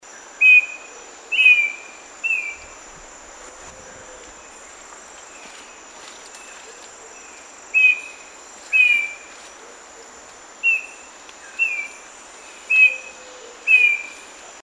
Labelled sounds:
Chestnut-backed Antbird (Poliocrania exsul)
- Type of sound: song
- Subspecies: occidentalis
- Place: Bosque del Rio Tigre Lodge, Osa Peninsula, Costa Rica
- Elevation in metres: 100
- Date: 2012-07-02